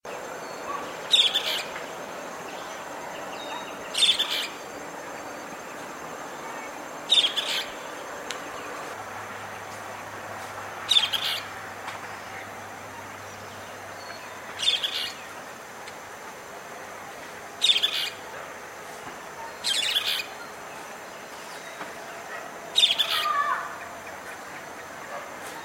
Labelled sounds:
Boat-billed Flycatcher (Megarynchus pitangua)
- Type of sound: song
- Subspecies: chrysogaster
- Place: Balzar, Guayas, Ecuador
- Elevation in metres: 100
- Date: 2014-08-01 18:15
- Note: Song at dusk in secondary habitat. The bird is 10 m away in a dead tree